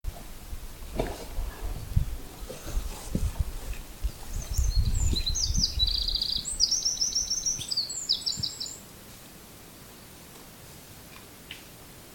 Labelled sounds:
Eurasian Wren (Troglodytes troglodytes)
- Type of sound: song
- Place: Toivakka, Central Finland, Finland
- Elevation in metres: 15
- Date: 2021-04-17 17:00